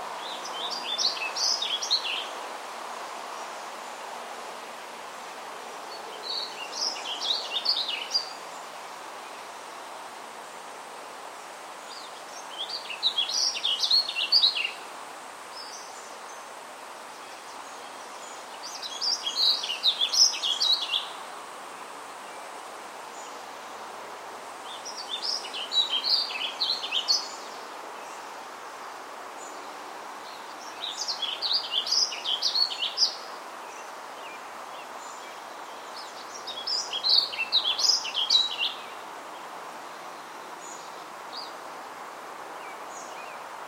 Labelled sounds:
Warbling Vireo (Vireo gilvus)
- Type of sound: song